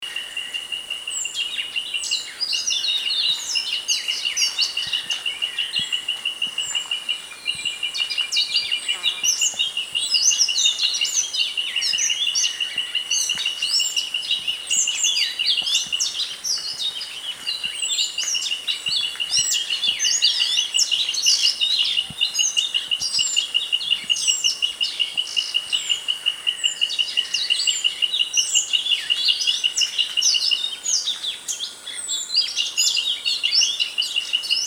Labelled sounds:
Tessmann's Flycatcher (Muscicapa tessmanni)
- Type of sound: song
- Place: Nyamibe Forest (South), Ghana
- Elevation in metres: 200
- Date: 2016-04-14